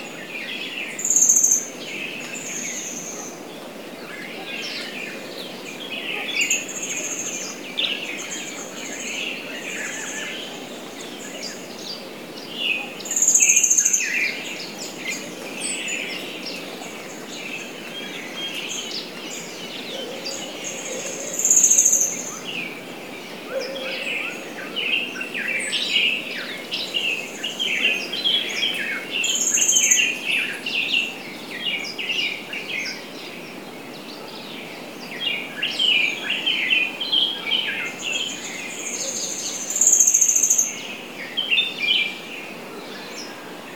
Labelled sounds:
Red Fody (Foudia madagascariensis)
- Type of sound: call